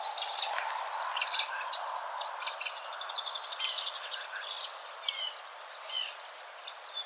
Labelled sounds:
Lewis's Woodpecker (Melanerpes lewis)
- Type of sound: call
- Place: Rd 2, Yolo County, California, United States
- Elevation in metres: 80
- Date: 2020-10-24 10:45
- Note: two animated birds chasing each other around a trunk